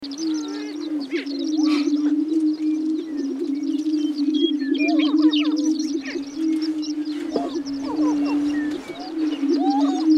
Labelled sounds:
Greater Prairie Chicken (Tympanuchus cupido)
- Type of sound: call
- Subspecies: pinnatus
- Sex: male
- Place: Wray, Yuma Co., Colorado, United States
- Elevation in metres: 1100
- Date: 2015-04-18 05:37